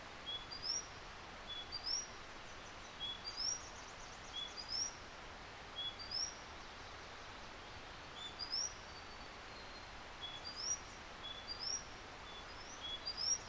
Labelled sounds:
Large-billed Leaf Warbler (Phylloscopus magnirostris)
- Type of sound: call